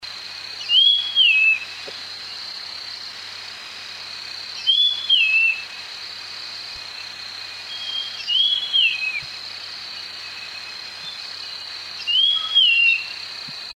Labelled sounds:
Grey-headed Cuckooshrike (Edolisoma schisticeps)
- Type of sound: song
- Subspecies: poliopsa
- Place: Ekame Lodge, Elevala River, not far from Kiunga, Western Province, Papua New Guinea
- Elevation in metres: 40
- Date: 1990-07-24 07:00